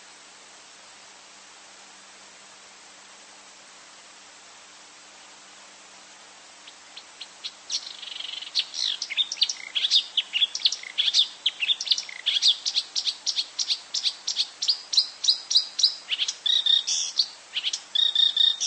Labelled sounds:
Marsh Warbler (Acrocephalus palustris)
- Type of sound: song